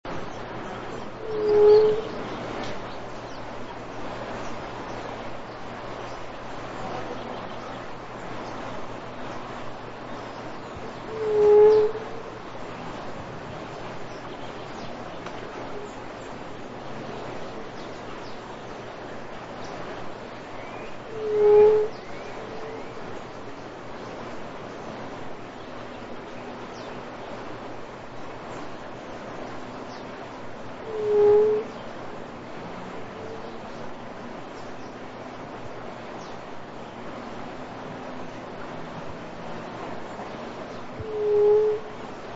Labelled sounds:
White-tipped Dove (Leptotila verreauxi)
- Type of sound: song
- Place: Caraca Monastery, Minas Gerais, Brazil
- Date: 1997-09-23